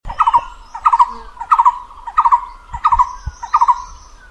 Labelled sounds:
Blue-throated Barbet (Psilopogon asiaticus)
- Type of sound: song
- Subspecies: asiaticus
- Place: Yongkola, Bhutan
- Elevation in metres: 1900
- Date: 2014-04-12 10:00